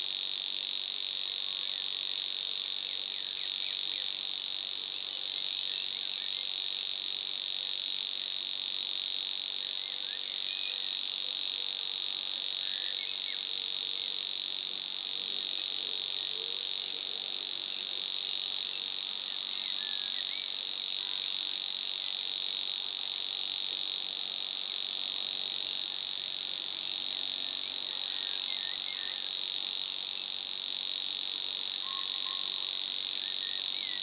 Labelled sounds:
Savi's Warbler (Locustella luscinioides)